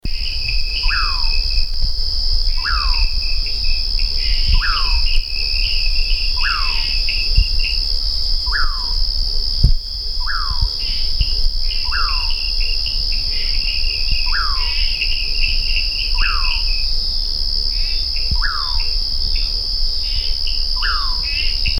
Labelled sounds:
Pauraque (Nyctidromus albicollis)
- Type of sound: song
- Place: Mindo, Pichincha, Ecuador
- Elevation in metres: 1250
- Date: 2003-03-16 20:00